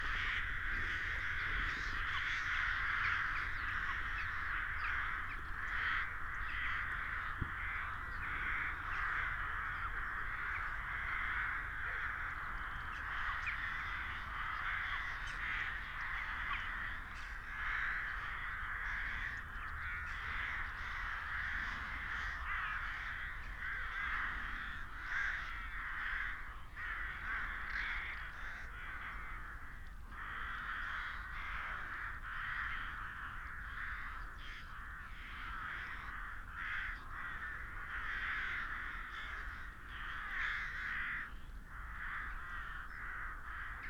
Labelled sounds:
Rook (Corvus frugilegus)
- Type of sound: call, flight call
- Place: Ryedale District (near Helperthorpe), North Yorkshire, England, United Kingdom
- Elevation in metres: 100
- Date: 2016-01-09 09:06